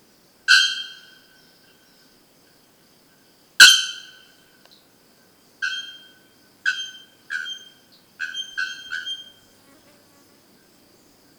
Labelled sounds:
Bare-throated Bellbird (Procnias nudicollis)